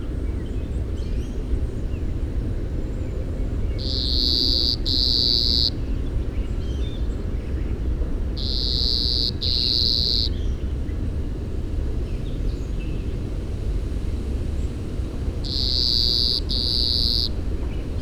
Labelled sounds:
Clay-colored Sparrow (Spizella pallida)
- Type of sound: song